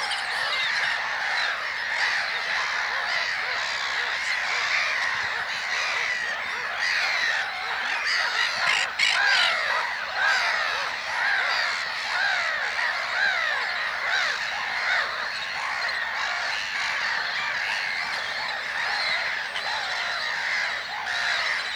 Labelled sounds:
Black-headed Gull (Chroicocephalus ridibundus)
- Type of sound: call